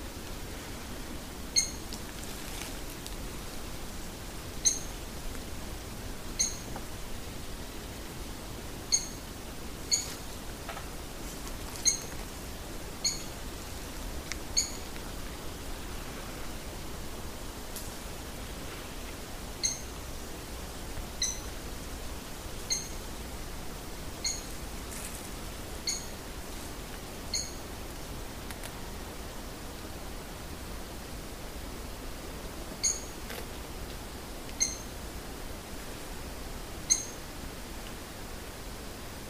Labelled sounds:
White-bellied Tody-Tyrant (Hemitriccus griseipectus)
- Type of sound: call